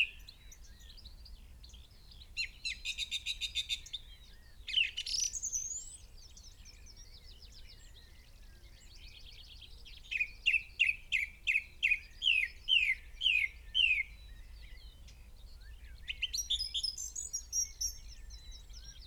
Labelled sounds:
Song Thrush (Turdus philomelos)
- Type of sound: song